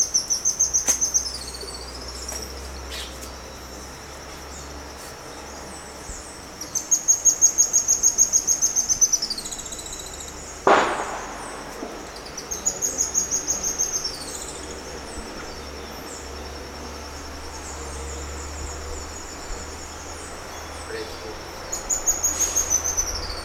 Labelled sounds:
Ash-browed Spinetail (Cranioleuca curtata)
- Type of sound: song